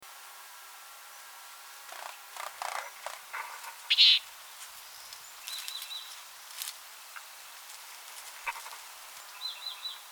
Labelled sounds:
Bewick's Wren (Thryomanes bewickii)
- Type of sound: call
- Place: Scorpion Canyon, Santa Cruz Island, CA, United States
- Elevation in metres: 50
- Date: 2015-05-04 10:48
- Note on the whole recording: collecting nesting material